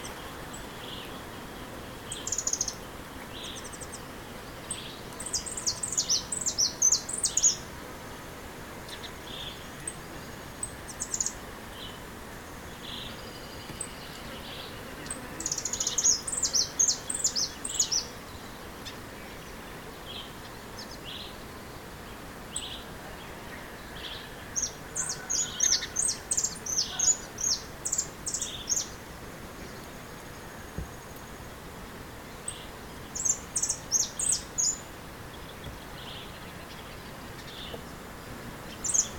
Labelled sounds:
Saffron Finch (Sicalis flaveola)
- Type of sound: song